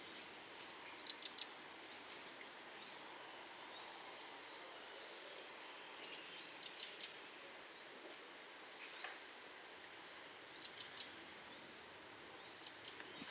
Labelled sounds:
Eurasian Wren (Troglodytes troglodytes)
- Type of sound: alarm call